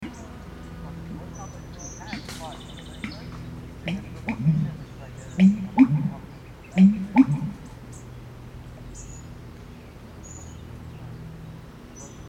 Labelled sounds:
American Bittern (Botaurus lentiginosus)
- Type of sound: song
- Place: Pinto Lake, Watsonville, Santa Cruz County, California, United States
- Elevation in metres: 30
- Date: 2015-05-18 13:50